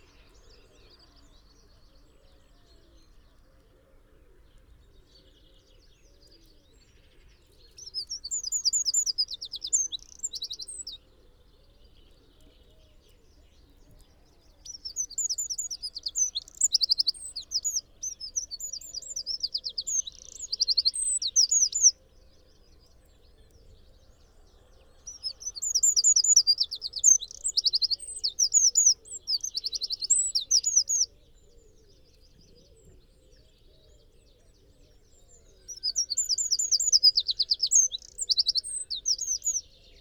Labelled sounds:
Eurasian Wren (Troglodytes troglodytes)
- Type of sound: song